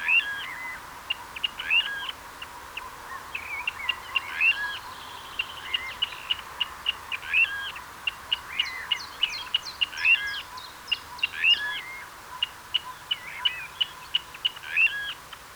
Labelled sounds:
Little Ringed Plover (Charadrius dubius)
- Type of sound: call